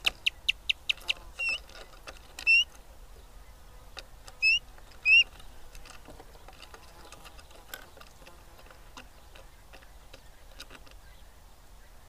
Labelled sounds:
Black-winged Kite (Elanus caeruleus)